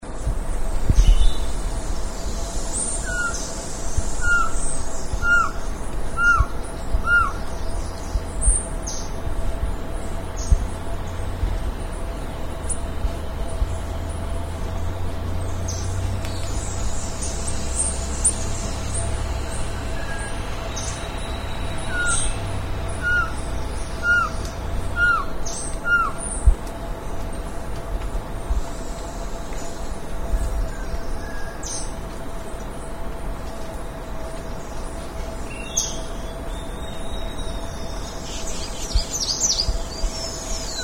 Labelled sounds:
Masked Trogon (Trogon personatus)
- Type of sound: song
- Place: FARALLON DE MEDINA, Colombia
- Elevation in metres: 2200